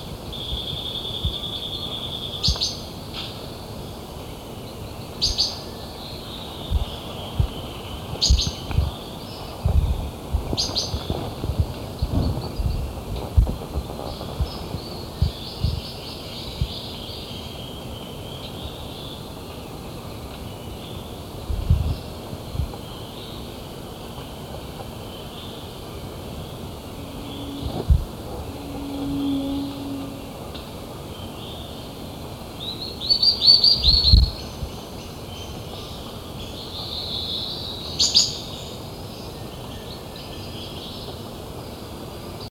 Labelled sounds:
Spot-backed Antbird (Hylophylax naevius)